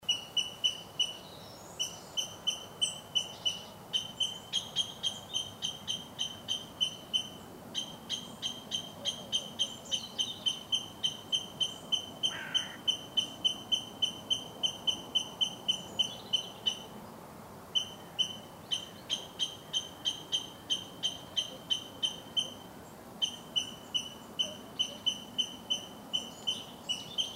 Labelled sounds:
Water Rail (Rallus aquaticus)
- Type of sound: call
- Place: Marcaria, Provincia di Mantova, Lombardia, Italy
- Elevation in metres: 20
- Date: 2019-10-06 08:12